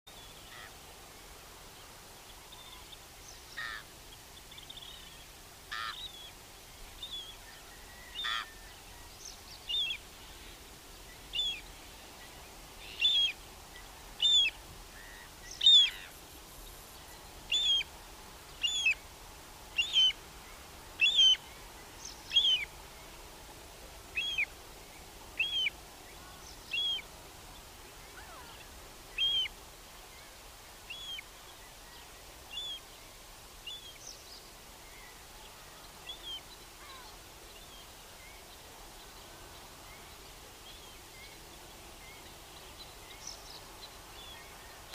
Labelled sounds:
Slender-billed Gull (Chroicocephalus genei)
- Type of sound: begging call, call
- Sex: female, male
- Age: juvenile
- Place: salinas de bonanza, sanlúcar de barrameda, cádiz, andalucía, Spain
- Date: 2016-08-07